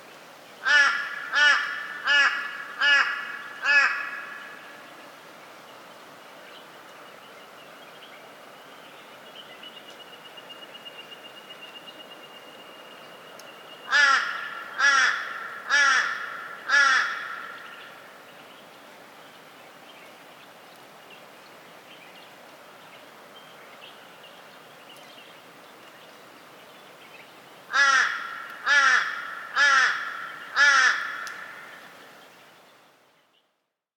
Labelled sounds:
Torresian Crow (Corvus orru)
- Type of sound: call